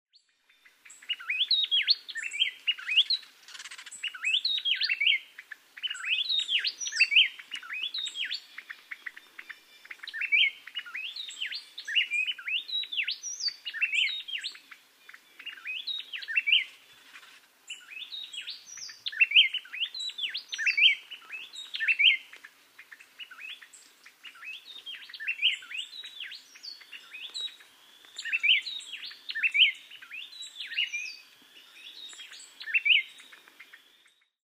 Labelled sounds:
Grey-breasted Wood Wren (Henicorhina leucophrys)